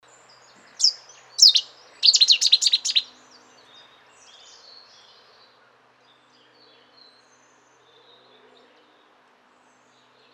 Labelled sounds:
Cetti's Warbler (Cettia cetti)
- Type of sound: song
- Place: Callús, El Bages, Catalunya, Spain
- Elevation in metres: 240
- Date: 2017-10-22 9:00